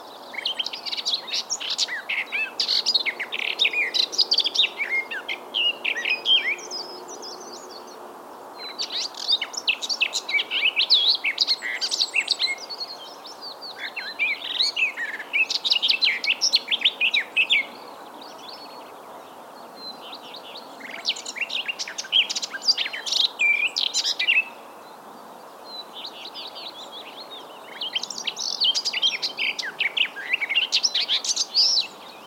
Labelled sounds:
Garden Warbler (Sylvia borin)
- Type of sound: song